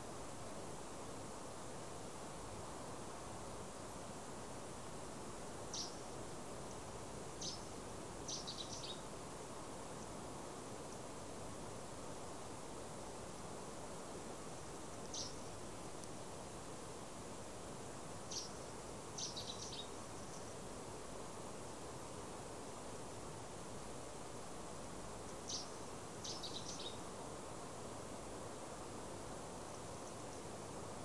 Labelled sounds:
Cetti's Warbler (Cettia cetti)
- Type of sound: song